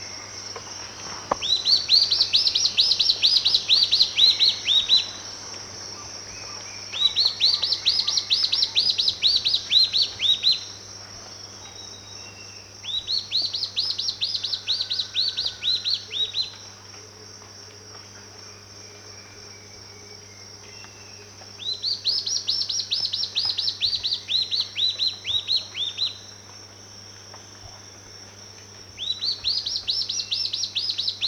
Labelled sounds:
Spot-backed Antbird (Hylophylax naevius)
- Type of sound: song
- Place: Yasuni Research Station, Ecuador
- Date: 2002-09-24 06:20
- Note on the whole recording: Perch height 1 m. Distance to mike: 10 m. Response to playback. Bird approached on playback. long series in response to playback. Habitat: Evergreen lowland forest, Terra firme forest, Ridge-top. Ref: EC02B200